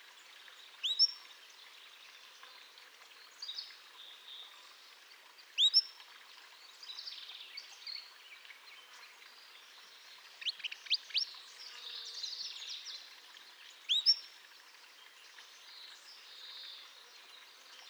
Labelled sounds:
Cordilleran Flycatcher (Empidonax occidentalis)
- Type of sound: song